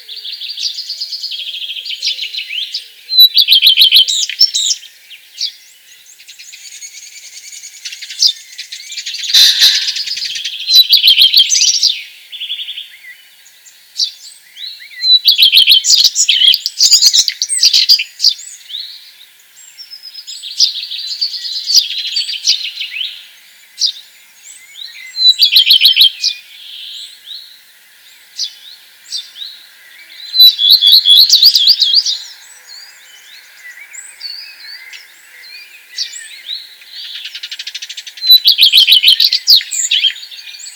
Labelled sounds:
Common Redstart (Phoenicurus phoenicurus)
- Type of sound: song